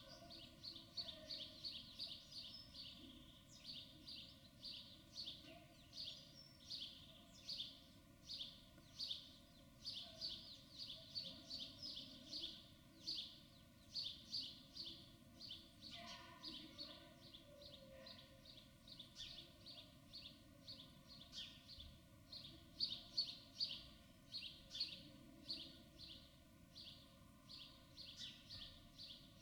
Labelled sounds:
House Sparrow (Passer domesticus)